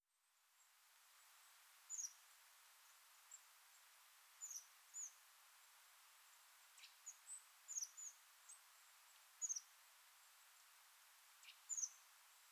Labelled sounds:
European Crested Tit (Lophophanes cristatus)
- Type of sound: call
- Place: Villablino (near Villaseca de Laciana), León, Castile and León, Spain
- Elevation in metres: 1300
- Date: 2023-01-10 10:15